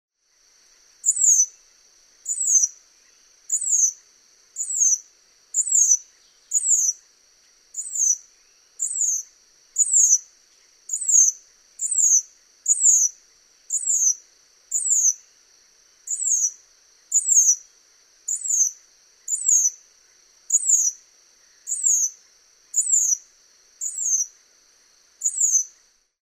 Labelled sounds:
White-naped Brushfinch (Atlapetes albinucha)
- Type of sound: call
- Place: Finca Rubel Chaim, Alta Verapaz, Guatemala
- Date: 2024-02-18 06:00